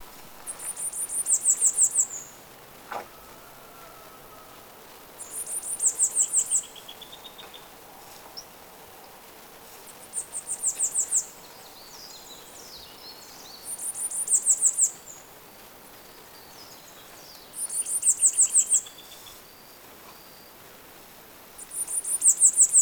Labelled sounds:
Bananaquit (Coereba flaveola)
- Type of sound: song
- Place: Reserva Natural río Ñambí, Vereda el Barro, Altaquer, Barbacoas, Nariño., Colombia
- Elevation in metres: 1100
- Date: 2014-02-02 15:10
- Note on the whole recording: Distance: 12m to mic. ID accurancy: 100%. Habitat: Low montane rain forest border. Code: NAMBI _1659. TASCAM DR 100 MKII with Sennheiser ME 66